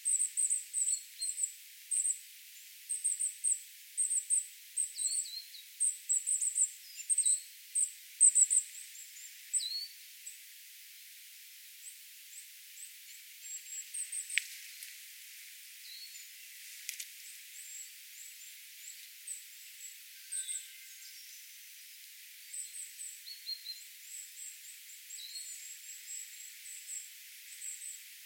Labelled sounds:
Common Firecrest (Regulus ignicapilla)
- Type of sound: call